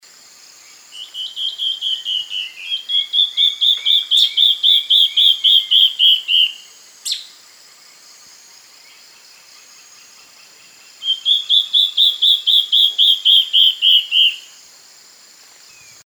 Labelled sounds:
Black-faced Antbird (Myrmoborus myotherinus)
- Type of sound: song
- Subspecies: elegans
- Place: Ceima Cachiveira, Mitú, Colombia
- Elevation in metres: 190
- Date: 2014-02-19